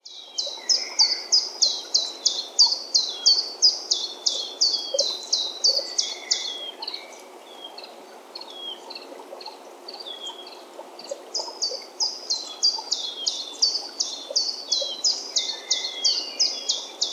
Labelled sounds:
Common Chiffchaff (Phylloscopus collybita)
- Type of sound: song
- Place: Baggböle, Umeå, Västerbottens län, Sweden
- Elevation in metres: 10
- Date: 2016-06-05 07:00